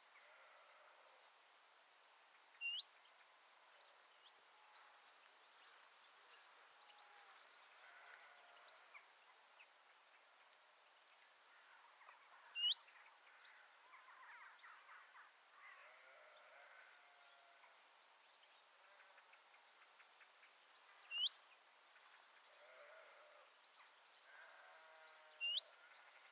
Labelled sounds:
Willow Warbler (Phylloscopus trochilus)
- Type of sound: call